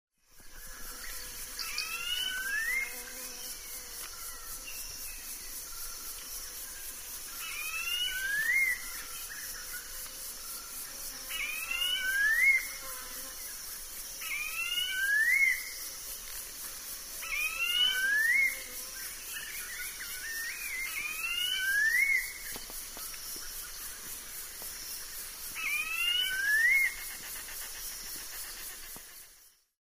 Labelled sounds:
Honeyguide Greenbul (Baeopogon indicator)